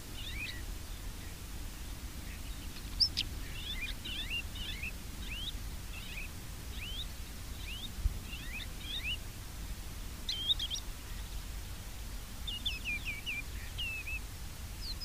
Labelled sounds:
Crested Lark (Galerida cristata)